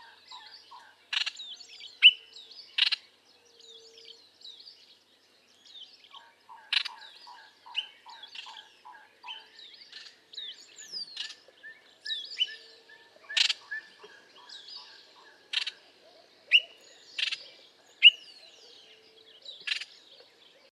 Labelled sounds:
Streak-backed Oriole (Icterus pustulatus)
- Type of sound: dawn song